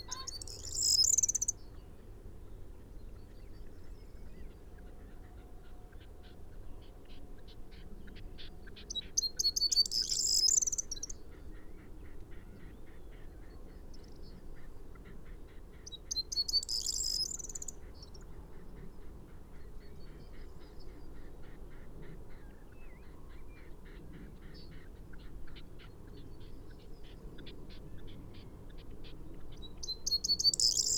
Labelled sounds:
Corn Bunting (Emberiza calandra)
- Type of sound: song